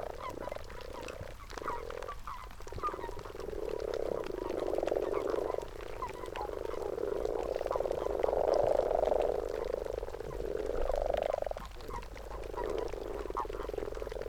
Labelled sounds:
Common Frog (Rana temporaria)
- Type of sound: advertisement call